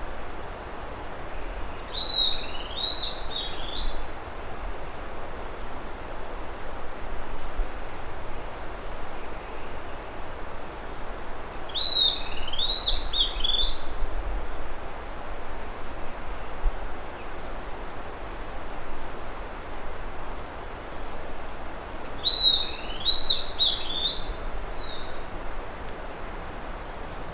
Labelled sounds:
Southern Antpipit (Corythopis delalandi)
- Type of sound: song